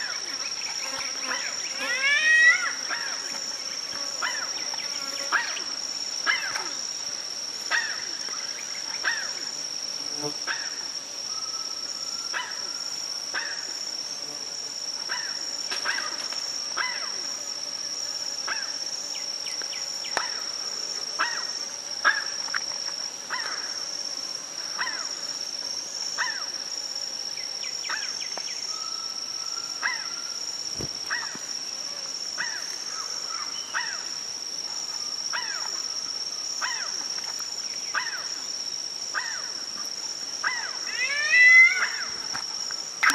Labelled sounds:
Grey-headed Kite (Leptodon cayanensis)
- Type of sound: call
- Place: Barão de Melgaço, Mato Grosso, Brazil
- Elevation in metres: 120
- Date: 2012-11-06 09:00
- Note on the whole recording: Calls of Crax fasciolata in second sound